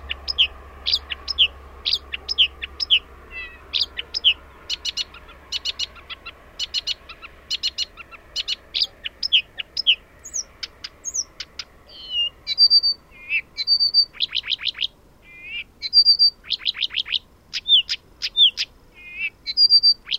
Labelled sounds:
Blyth's Reed Warbler (Acrocephalus dumetorum)
- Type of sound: song